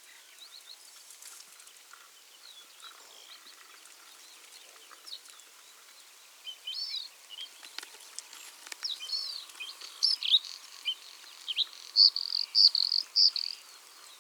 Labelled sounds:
Bluethroat (Luscinia svecica)